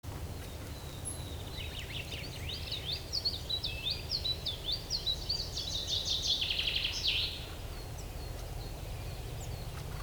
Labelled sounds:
Common Chiffchaff (Phylloscopus collybita)
- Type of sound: song
- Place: Beloretskiy rayon, Respublika Bashkortostan, Russian Federation
- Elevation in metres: 550
- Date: 2016-05-07 05:00